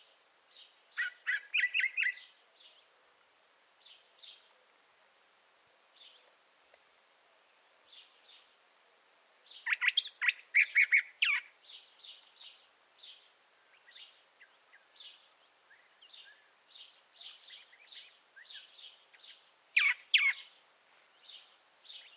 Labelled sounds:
Curve-billed Thrasher (Toxostoma curvirostre)
- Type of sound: song